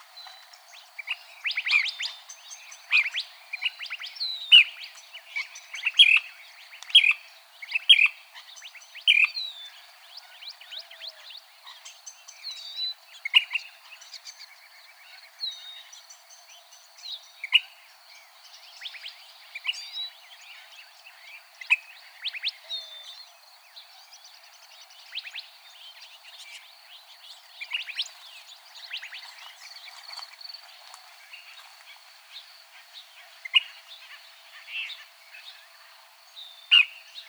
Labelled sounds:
Ash-throated Flycatcher (Myiarchus cinerascens)
- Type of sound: call